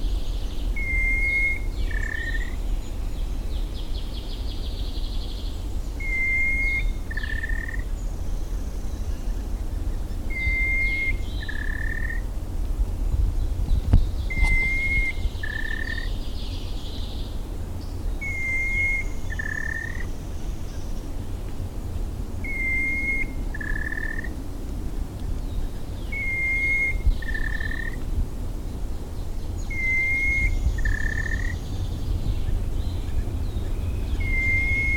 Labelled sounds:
Muisca Antpitta (Grallaria rufula)